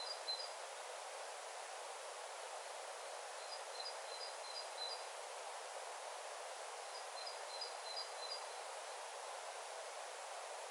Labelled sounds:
Great Tit (Parus major)